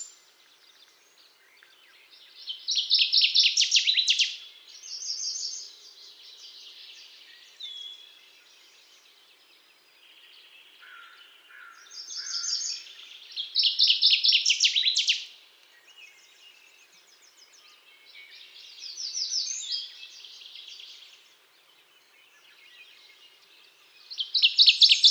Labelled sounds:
Northern Waterthrush (Parkesia noveboracensis)
- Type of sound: song